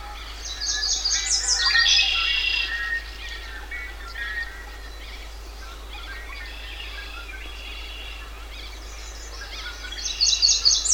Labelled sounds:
Red-winged Blackbird (Agelaius phoeniceus)
- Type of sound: song